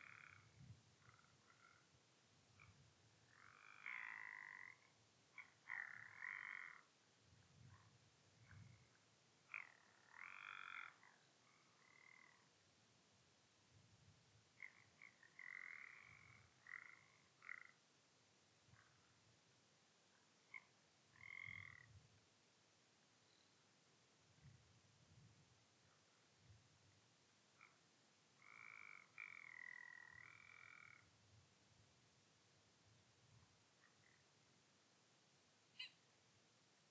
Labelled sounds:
Rock Ptarmigan (Lagopus muta)